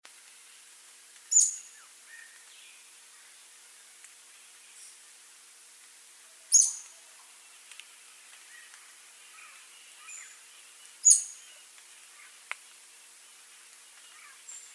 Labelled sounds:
Slaty Gnateater (Conopophaga ardesiaca)
- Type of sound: call
- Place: Refugio Los Volcanes, Bolivia
- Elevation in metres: 1100
- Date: 2001-09-04 17:30
- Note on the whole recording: Probably response to playback from a briefly-seen bird (probably male) in understory of semi-humid foothill forest